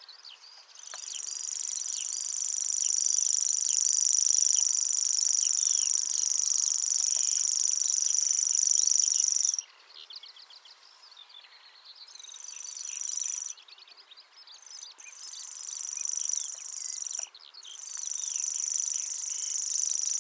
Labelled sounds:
Common Grasshopper Warbler (Locustella naevia)
- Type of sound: song